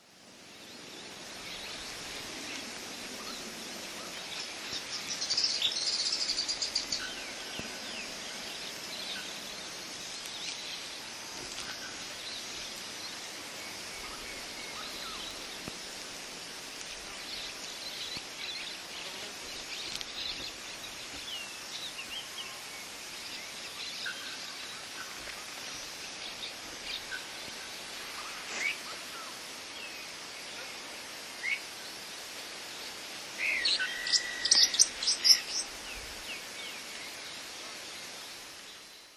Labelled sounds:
Sooty Swift (Cypseloides fumigatus)
- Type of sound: call, flight call
- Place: Pico do Corcovado, Ubatuba-SP, Brazil
- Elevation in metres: 1160
- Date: 2018-09-26 09:21